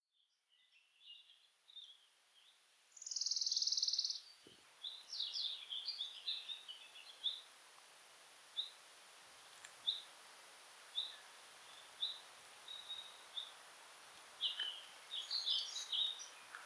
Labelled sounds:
Western Bonelli's Warbler (Phylloscopus bonelli)
- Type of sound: song
- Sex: male
- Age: adult
- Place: Nunspeet, Nunspeet, Gelderland, Netherlands
- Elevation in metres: 30
- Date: 2020-06-03 10:49
- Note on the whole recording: paired with a female Wood Warbler (P. sibilatrix)